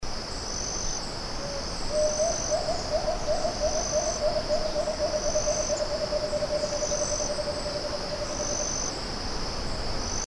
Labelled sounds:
White-eared Brown Dove (Phapitreron leucotis)
- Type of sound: song
- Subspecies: nigrorum
- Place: Nug-As Forest, Alcoy, Cebu, Central Visayas, Philippines
- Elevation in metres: 750
- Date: 2020-03-03 15:36